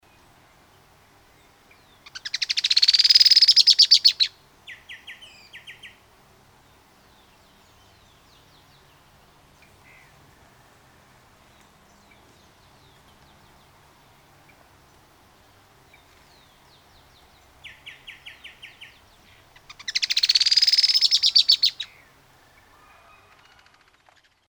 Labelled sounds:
Greenish Tyrannulet (Phyllomyias virescens)
- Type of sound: song
- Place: São Francisco de Paula, Brazil
- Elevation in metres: 960
- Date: 2002-11-27 10:58
- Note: Grounds of Hotel Veraneio Hampel, adjacent to montane forest